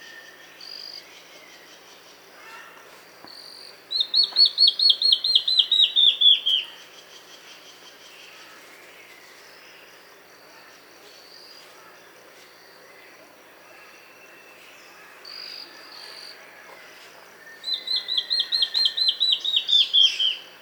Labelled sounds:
Black-faced Antbird (Myrmoborus myotherinus)
- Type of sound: song